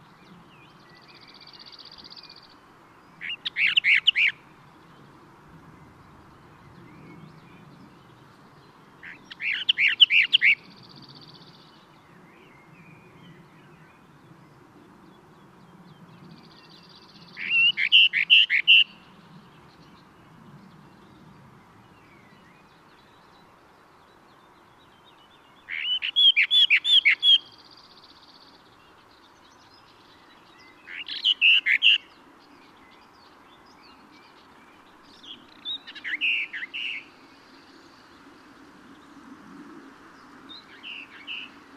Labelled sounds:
Western Orphean Warbler (Curruca hortensis)
- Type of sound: song